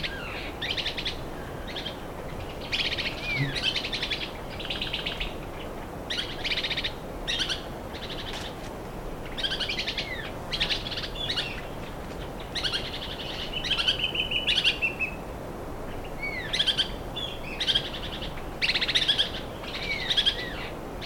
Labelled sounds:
Western Fire-eye (Pyriglena maura)